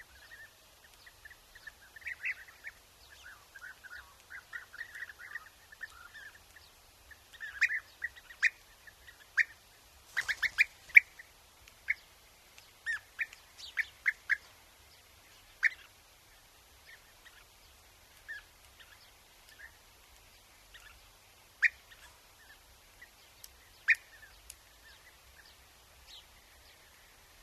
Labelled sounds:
European Bee-eater (Merops apiaster)